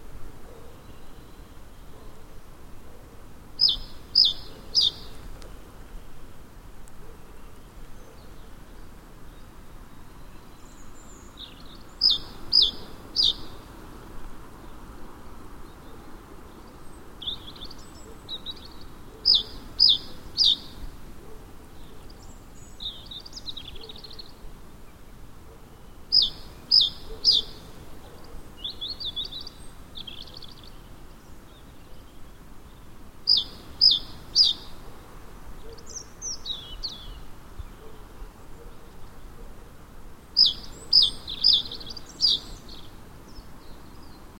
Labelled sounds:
Common Reed Bunting (Emberiza schoeniclus)
- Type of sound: song